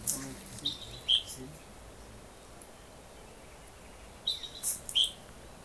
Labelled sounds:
Hooded Grosbeak (Hesperiphona abeillei)
- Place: El Corralito, Tenejapa, Chiapas, Mexico
- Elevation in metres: 2100
- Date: 2021-06-19 07:30
- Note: couple seen